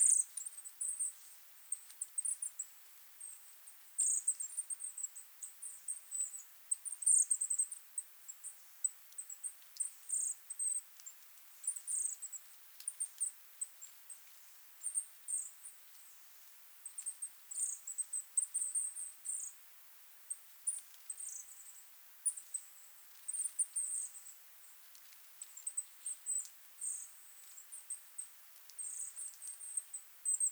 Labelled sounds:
Golden-crowned Kinglet (Regulus satrapa)
- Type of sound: call
- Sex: female, male
- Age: adult
- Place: Gatton Creek Trailhead, Quinault, Grays Harbor County, Washington, United States
- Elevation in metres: 60
- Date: 2021-10-19 12:32